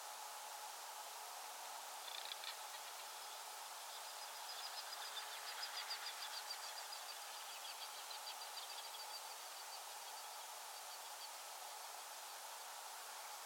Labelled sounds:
Garganey (Spatula querquedula)
- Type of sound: nocturnal flight call
- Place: Groningen, Groningen, Groningen, Netherlands
- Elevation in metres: 0
- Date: 2020-04-04 04:00